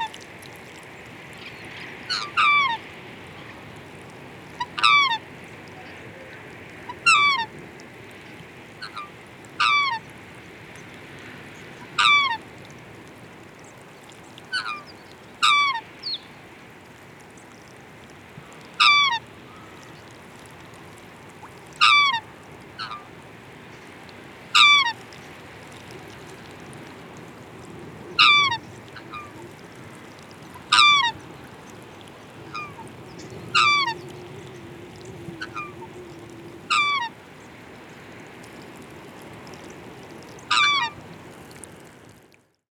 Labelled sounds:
Black Swan (Cygnus atratus)
- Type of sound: call